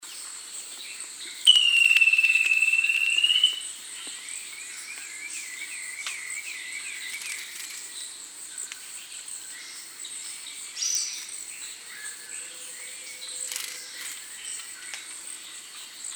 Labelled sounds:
Rufous-capped Antthrush (Formicarius colma)
- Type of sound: call
- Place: Ubatuba, SP. Folha Seca, Brazil
- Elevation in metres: 10
- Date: 2001-09-09 07:59
- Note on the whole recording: humid forest - 2 birds vocalizing